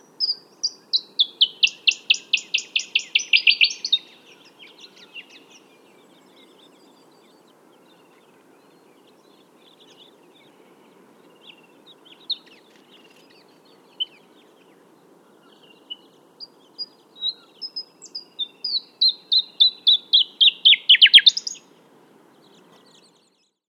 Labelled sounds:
Noisy Scrubbird (Atrichornis clamosus)
- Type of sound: song